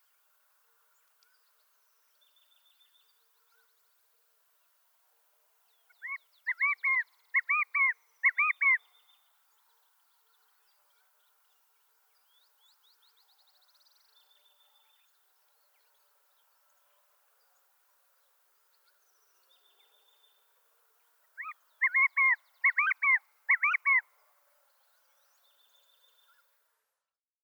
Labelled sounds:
California Quail (Callipepla californica)
- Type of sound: song